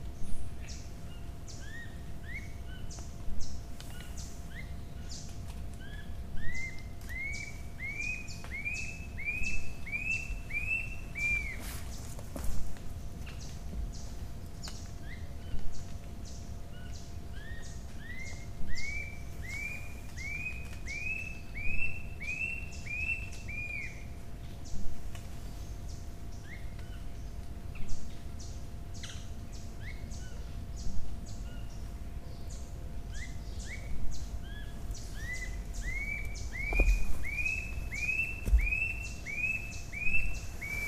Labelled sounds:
Grey-hooded Attila (Attila rufus)
- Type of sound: song